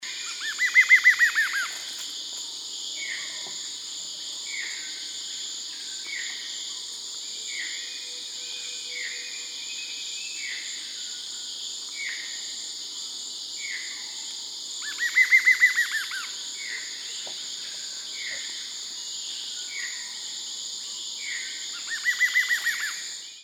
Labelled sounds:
Amazonian Barred Woodcreeper (Dendrocolaptes certhia)
- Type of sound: song
- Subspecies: certhia
- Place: Porto Grande, AP. Hotel Sonho Meu, Brazil
- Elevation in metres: 60
- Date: 2000-12-03 07:23